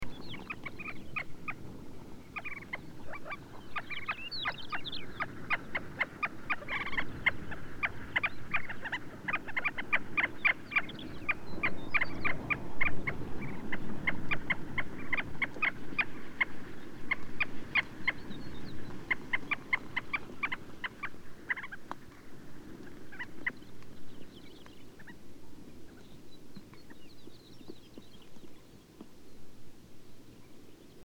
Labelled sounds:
Pallas's Sandgrouse (Syrrhaptes paradoxus)
- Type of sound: call
- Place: Shygan, Altyn Emel Nature Reserve, Kazakhstan
- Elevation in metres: 660
- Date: 2011-05-29 06:39